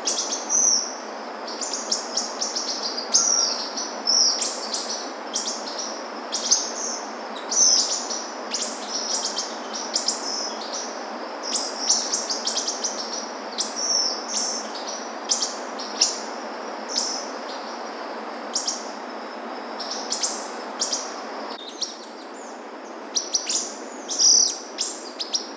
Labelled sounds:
Olive-green Tanager (Orthogonys chloricterus)